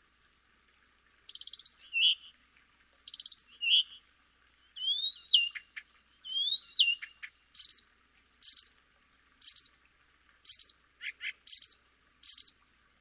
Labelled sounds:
Blyth's Reed Warbler (Acrocephalus dumetorum)
- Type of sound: song